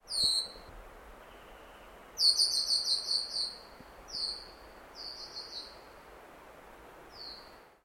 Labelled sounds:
Blue Whistling Thrush (Myophonus caeruleus)
- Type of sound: call, flight call
- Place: VanGhat Lodge, Marchula, Pauri Garhwal, Uttarakhand, India
- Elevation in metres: 550
- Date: 2017-01-05 07:00